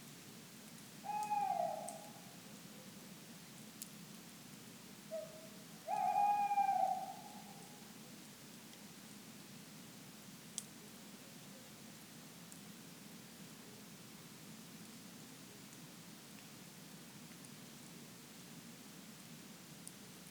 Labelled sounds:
Tawny Owl (Strix aluco)
- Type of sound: song